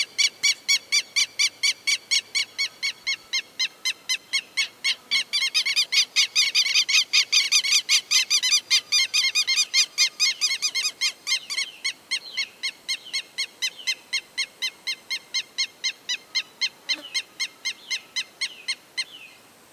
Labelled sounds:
Southern Lapwing (Vanellus chilensis)
- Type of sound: alarm call, duet
- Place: Rey Zamuro, San Martin, Meta, Colombia
- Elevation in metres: 248
- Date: 2022-03-13 15:57